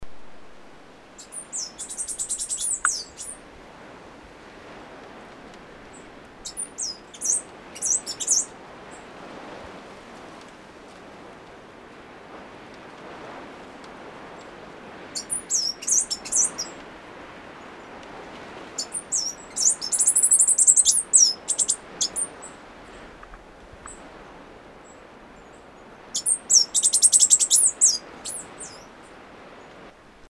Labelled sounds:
Sooty-capped Bush Tanager (Chlorospingus pileatus)
- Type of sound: song
- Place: Cerro Colorado, Comarca Ngobe-Bugle (formerly Chiriqui province), Panama
- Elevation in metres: 1650
- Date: 2012-01-25